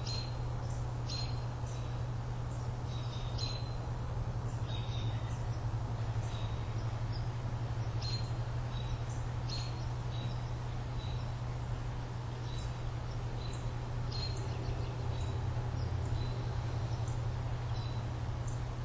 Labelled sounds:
American Robin (Turdus migratorius)
- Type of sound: call